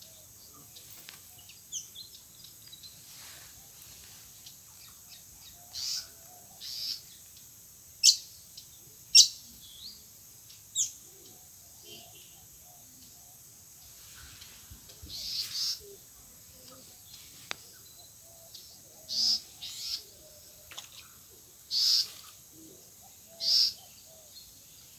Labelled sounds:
Broad-billed Flycatcher (Myiagra ruficollis)
- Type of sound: song